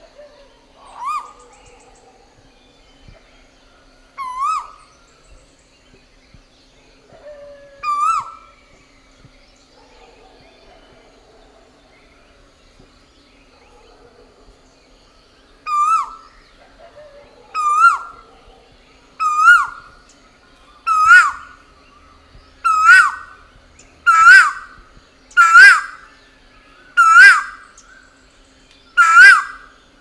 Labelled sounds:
Asian Koel (Eudynamys scolopaceus)
- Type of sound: song
- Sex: male
- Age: adult
- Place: Thalapuzha, Chungam, India
- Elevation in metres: 750
- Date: 2023-03-17 06:19
- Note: Vocalising from a medium-sized tree